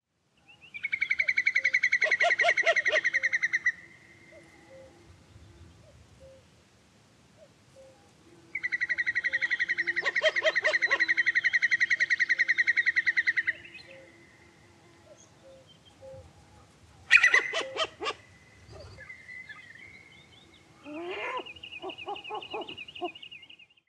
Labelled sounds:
Short-eared Owl (Asio flammeus)
- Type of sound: alarm call
- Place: Gransjön, Vilhelmina Municipality, Västerbotten County, Sweden
- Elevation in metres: 550
- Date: 2022-06-08 21:00
- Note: SNR 52dB (ISO/ITU). Reacting to a Red Fox walking in the nesting area